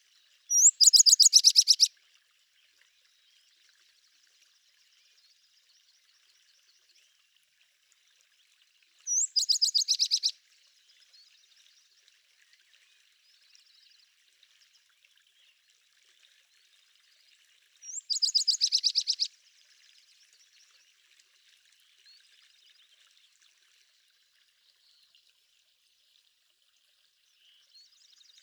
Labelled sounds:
Oaxaca Sparrow (Aimophila notosticta)
- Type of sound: song